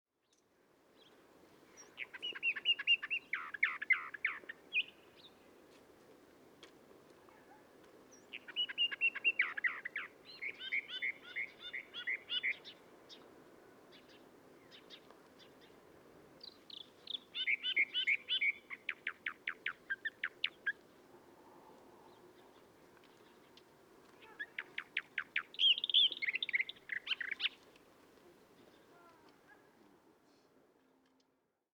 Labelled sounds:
Eastern Orphean Warbler (Curruca crassirostris)
- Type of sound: song
- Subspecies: balchanica
- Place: Arzanjan, Tashk, Fars Province, Iran
- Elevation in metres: 1600
- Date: 2017-04-08 10:49